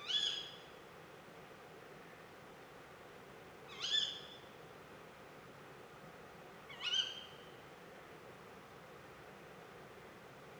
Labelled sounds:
Tawny Owl (Strix aluco)
- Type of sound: call